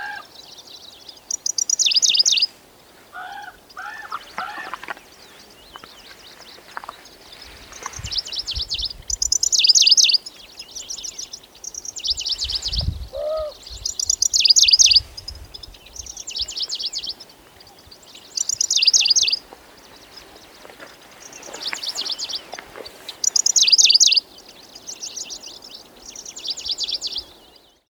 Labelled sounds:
Middendorff's Grasshopper Warbler (Helopsaltes ochotensis)
- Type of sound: song